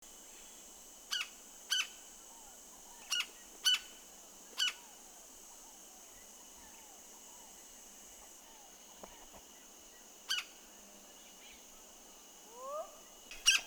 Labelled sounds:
Campo Flicker (Colaptes campestris)
- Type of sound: call
- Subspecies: campestris
- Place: Água Clara, Mato Grosso do Sul, Brazil
- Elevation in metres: 320
- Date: 2013-11-19 08:30
- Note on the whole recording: FCF0837 - Fonoteca Casa da Floresta